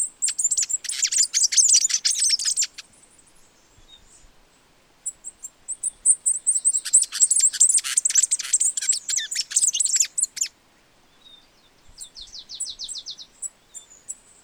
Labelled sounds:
Black-headed Hemispingus (Pseudospingus verticalis)
- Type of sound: song